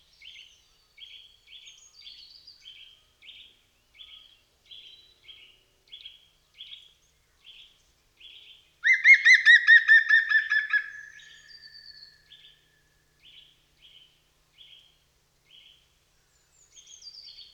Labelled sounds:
European Green Woodpecker (Picus viridis)
- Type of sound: song